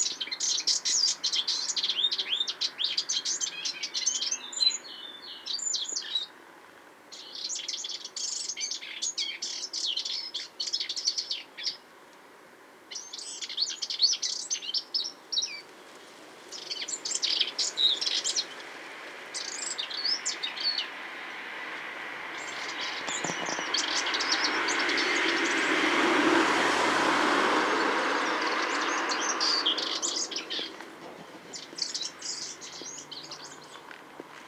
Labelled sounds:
Moltoni's Warbler (Curruca subalpina)
- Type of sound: song